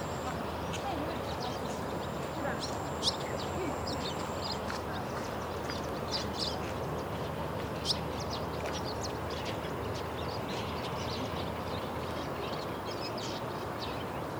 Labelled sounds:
Barn Swallow (Hirundo rustica)